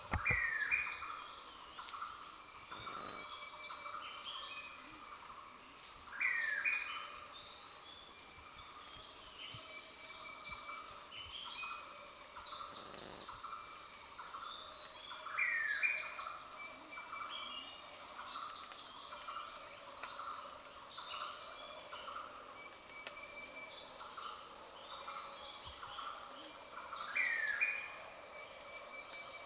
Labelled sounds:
Blue Pitta (Hydrornis cyaneus)
- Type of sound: song
- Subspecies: willoughbyi
- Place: east of Ho Tuyen Lam Lake, Dalat Plateau, Lam Ha District, Lâm Đồng, Vietnam
- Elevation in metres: 1500
- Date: 2023-02-10 06:30